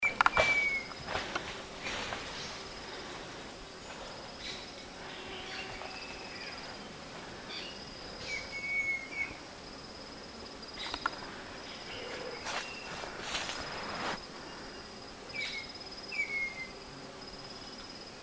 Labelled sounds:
Grey-collared Becard (Pachyramphus major)
- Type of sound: song
- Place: Reserva de Vida Silvestre El Armado, Olancho, Honduras
- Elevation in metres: 1900
- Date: 2013-05-09 07:30